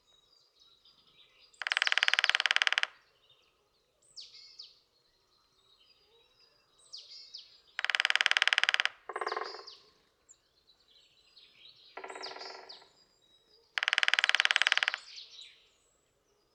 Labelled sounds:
Lesser Spotted Woodpecker (Dryobates minor)
- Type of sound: drumming